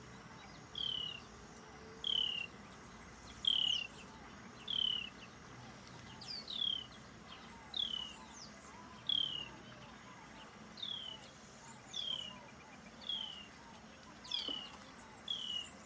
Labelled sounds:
Rufous-sided Crake (Laterallus melanophaius)
- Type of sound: call
- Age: adult
- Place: Lago de Firminópolis, Goiás, Brazil
- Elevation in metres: 650
- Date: 2024-02-12 8:37
- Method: in the hand